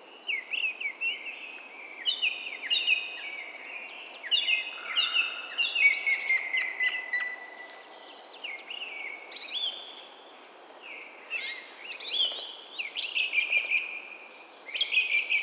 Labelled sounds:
Grey-headed Woodpecker (Picus canus)
- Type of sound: song